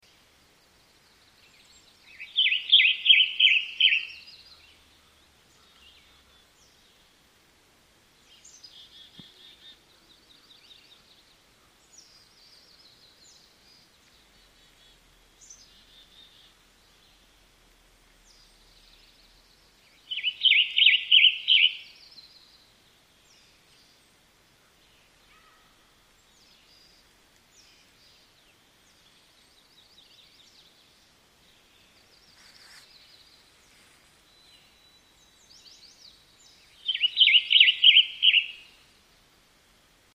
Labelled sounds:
Western Tanager (Piranga ludoviciana)
- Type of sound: song
- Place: Sir Winston Churchill Park, Alberta, Canada
- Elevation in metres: 550
- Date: 2014-06-06 09:00